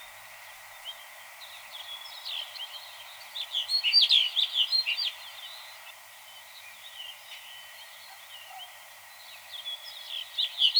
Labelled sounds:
Snow Bunting (Plectrophenax nivalis)
- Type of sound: song
- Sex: male
- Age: adult
- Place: Longyearbyen, Spitsbergen, Norway
- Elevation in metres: 30
- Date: 2022-06-06 09:00
- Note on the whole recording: 32-bit float recording converted to 24bit 48Khz, mics in V-pattern laying on the roof of the building